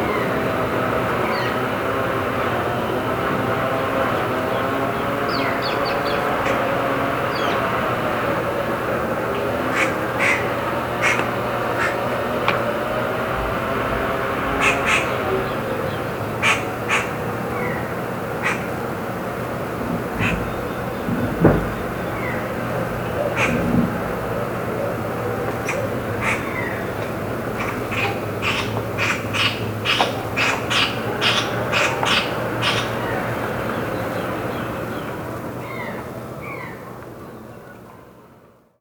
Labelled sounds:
Band-backed Wren (Campylorhynchus zonatus)
- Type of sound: call, contact calls?, song
- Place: Xalapa Enríquez, Xalapa, Veracruz, Mexico
- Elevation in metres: 1400
- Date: 2015-10-14 08:30